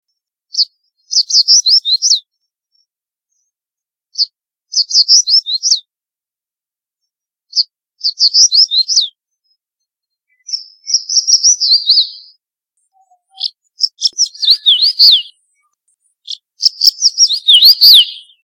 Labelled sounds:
Crested Bunting (Emberiza lathami)
- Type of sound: song
- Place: Jhalawar, Jhalawar, Rajasthan, India
- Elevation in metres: 320
- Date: 1986-03-10 06:00
- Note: Spirited loud sweet song repeated with pauses of 15.60 secs